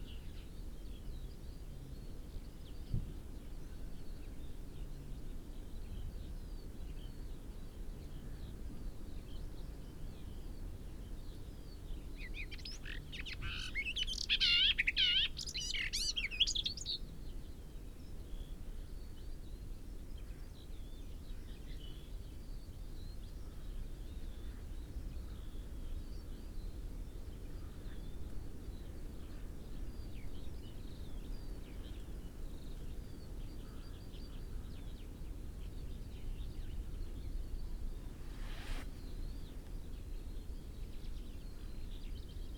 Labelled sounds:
Garden Warbler (Sylvia borin)
- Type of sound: song